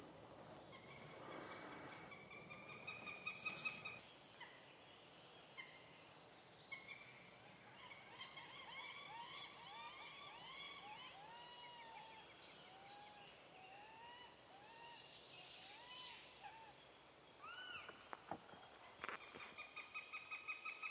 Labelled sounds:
Northern Goshawk (Accipiter gentilis)
- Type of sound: call, song, courting-call
- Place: Rheden, Rheden, Gelderland, Netherlands
- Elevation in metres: 50
- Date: 2016-03-18 12:02